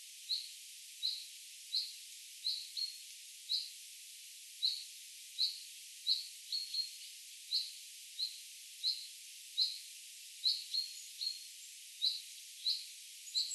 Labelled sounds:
Common Chaffinch (Fringilla coelebs)